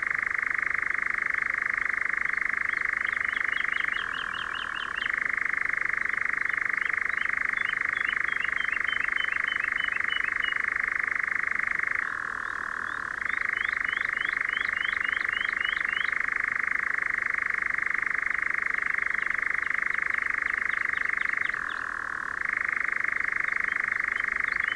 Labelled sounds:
European Nightjar (Caprimulgus europaeus)
- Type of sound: song